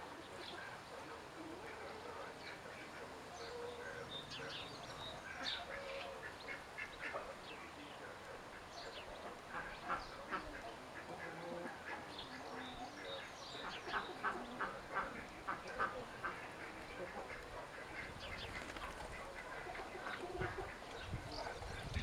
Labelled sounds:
Eurasian Tree Sparrow (Passer montanus)
- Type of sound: song